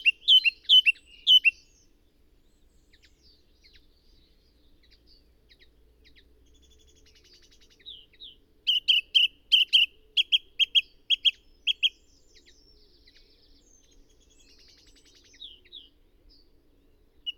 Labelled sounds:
Song Thrush (Turdus philomelos)
- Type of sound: song